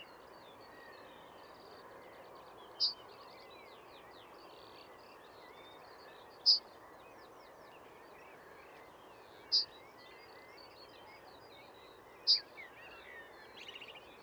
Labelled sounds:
Yellowhammer (Emberiza citrinella)
- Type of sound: call